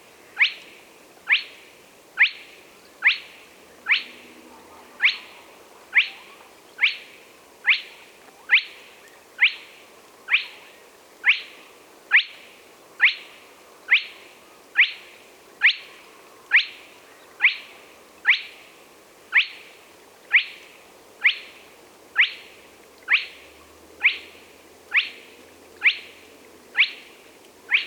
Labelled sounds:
Spotted Crake (Porzana porzana)
- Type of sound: song
- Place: Tjele, Viborg Municipality, Central Denmark Region, Denmark
- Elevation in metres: 10
- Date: 2022-05-07 23:00